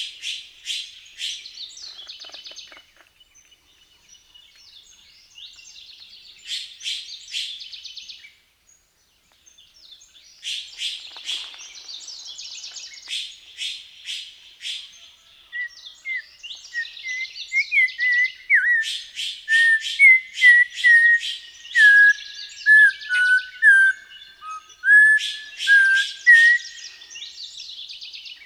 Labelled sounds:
Audubon's Oriole (Icterus graduacauda)
- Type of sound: song